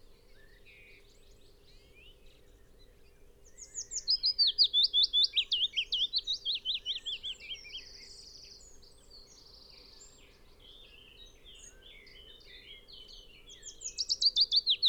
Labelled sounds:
Willow Warbler (Phylloscopus trochilus)
- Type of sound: song